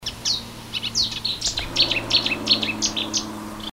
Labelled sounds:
Cetti's Warbler (Cettia cetti)
- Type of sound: song
- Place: Etang du Bagnes, Languedoc-Rousillon, France
- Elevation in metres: 0
- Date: 2011-05-12
- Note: from thick bush along a marsh next to a coastal etang